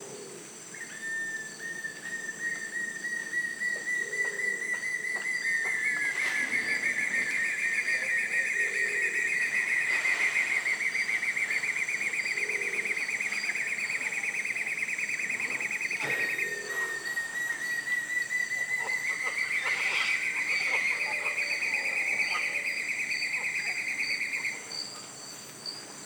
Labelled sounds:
Black-and-yellow Broadbill (Eurylaimus ochromalus)
- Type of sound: song
- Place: Kinabatangan District (near Kinabatangan), Bahagian Sandakan, Sabah, Malaysia
- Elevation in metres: 20
- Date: 2013-10-15 17:00